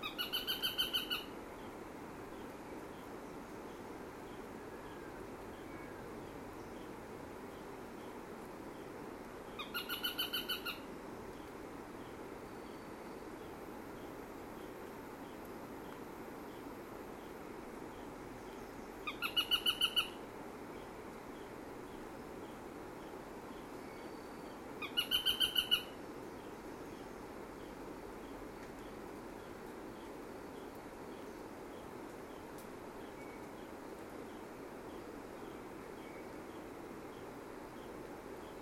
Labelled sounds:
Narino Tapaculo (Scytalopus vicinior)
- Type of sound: song?